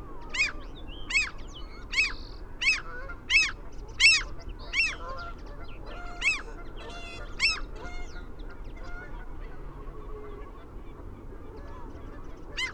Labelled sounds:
Common Gull (Larus canus)